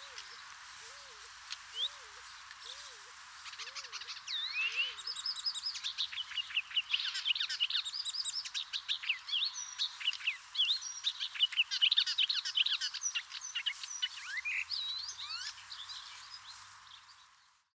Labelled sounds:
Icterine Warbler (Hippolais icterina)
- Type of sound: song